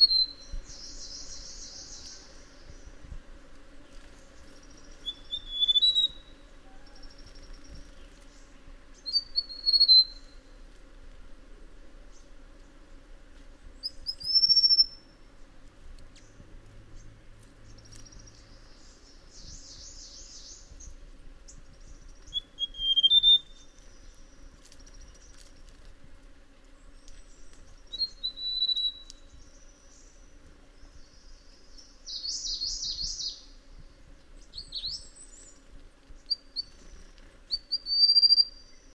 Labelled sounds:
Gulbukskredderfugl (Phyllergates cuculatus)
- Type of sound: song